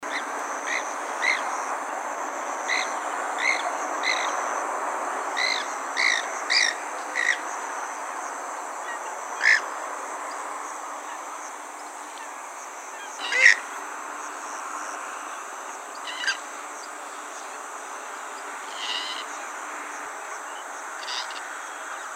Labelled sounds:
Grey-headed Swamphen (Porphyrio poliocephalus)
- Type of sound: call
- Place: Vena Reservoir, Rohana, Nagpur, Maharashtra, India
- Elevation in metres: 340
- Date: 2014-01-25 17:07